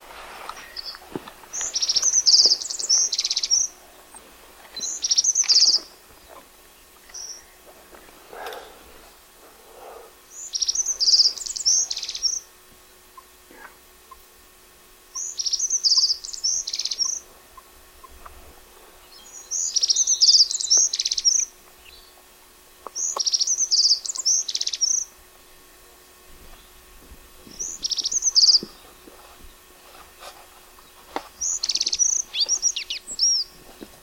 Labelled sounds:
Brown Accentor (Prunella fulvescens)
- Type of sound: song
- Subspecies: nanshanica
- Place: Haixi, Qinghai, China
- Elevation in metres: 3300
- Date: 2014-07-03 09:30